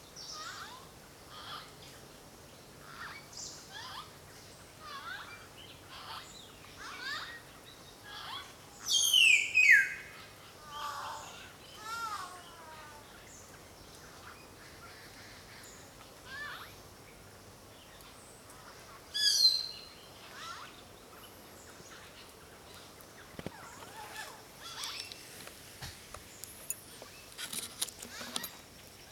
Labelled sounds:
Southern Hill Myna (Gracula indica)
- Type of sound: song